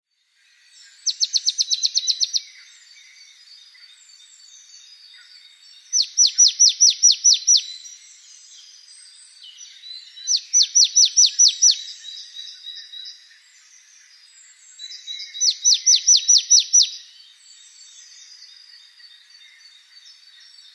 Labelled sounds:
Marsh Tit (Poecile palustris)
- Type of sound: call, song
- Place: Clingendael Sterrebos e.o, Wassenaar, ZH, Netherlands
- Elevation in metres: 0
- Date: 2013-04-22 06:15
- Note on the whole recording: After s2 two series of very high (between c 7.5 and c 10.5 kHz) and very faint calls. Best heard around 02:25 I don't know what it is because I was not close enough to notice it, but I suspect Marsh Tit. [52.101, 4.335]